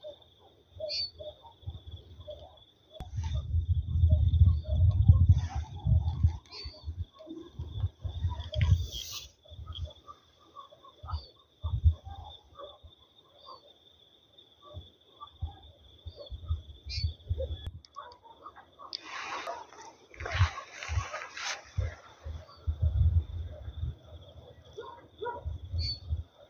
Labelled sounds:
Blyth's Rosefinch (Carpodacus grandis)
- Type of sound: call
- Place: Lahaul and Spiti (near Dhar Angla), Mandi Division, Himachal Pradesh, India
- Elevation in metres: 3300
- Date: 2023-06-03 17:30